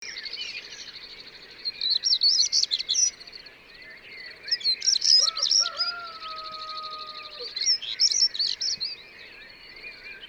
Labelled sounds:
European Stonechat (Saxicola rubicola)
- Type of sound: song
- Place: Saint-May, Drome, Rhone-Alpes, France
- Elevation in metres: 750
- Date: 2013-05-28 05:30